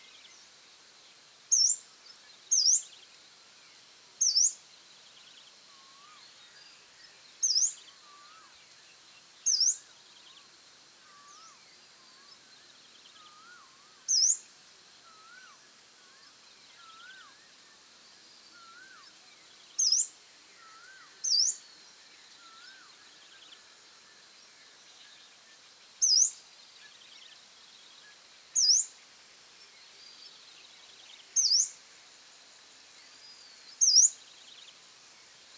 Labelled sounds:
Yellow-browed Warbler (Phylloscopus inornatus)
- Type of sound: call
- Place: Chiang Dao paddies, Thailand
- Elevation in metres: 380
- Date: 2016-02-29 07:55